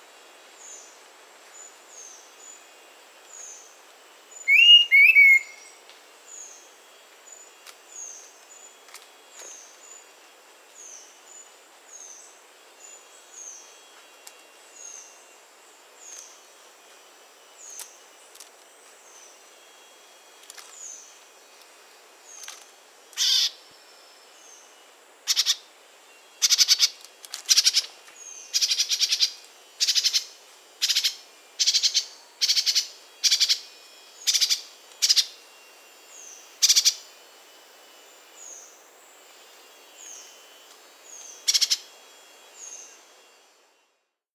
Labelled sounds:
White-breasted Wood Wren (Henicorhina leucosticta)